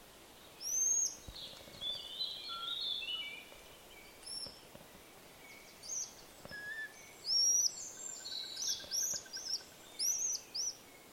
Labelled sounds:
Eurasian Pygmy Owl (Glaucidium passerinum)
- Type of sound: call
- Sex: female, male
- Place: Stolowe Mts. National Park, Kłodzko County, Lower Silesian Voivodeship, Poland
- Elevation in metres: 750
- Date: 2016-05-13 05:00
- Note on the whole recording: food transferring in 9 sek. near the nest, finally female is flying out